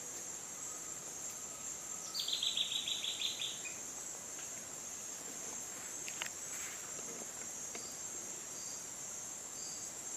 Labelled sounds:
Lesser Woodcreeper (Xiphorhynchus fuscus)
- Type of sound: song
- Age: adult
- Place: Fazenda São Miguel, Itajá, Goiás, Brazil
- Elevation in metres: 550
- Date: 2024-01-17 18:58
- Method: in the hand